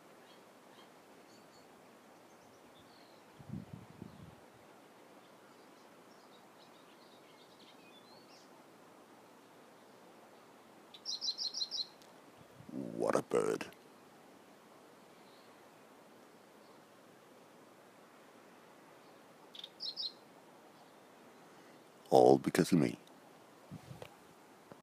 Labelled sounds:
Sulphur-bellied Warbler (Phylloscopus griseolus)
- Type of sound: song